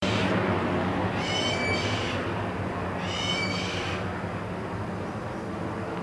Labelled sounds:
Yellow-headed Caracara (Milvago chimachima)
- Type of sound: song
- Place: Cortijo de San José, Sabaneta, Antioquia, Colombia
- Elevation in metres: 1700
- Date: 2013-12-09 17:09